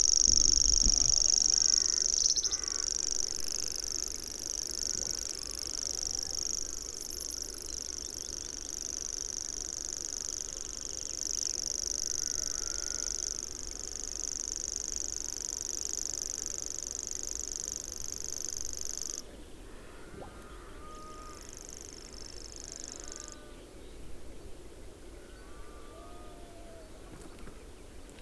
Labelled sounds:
Common Grasshopper Warbler (Locustella naevia)
- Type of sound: song
- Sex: male
- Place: Dervaig, Argyll and Bute, United Kingdom
- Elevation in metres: 0
- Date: 2011-05-03 06:01